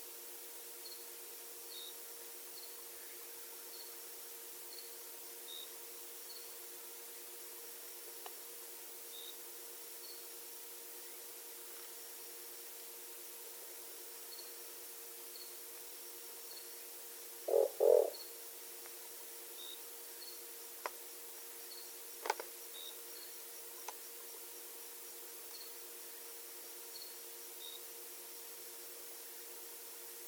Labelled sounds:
Chaco Owl (Strix chacoensis)
- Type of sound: song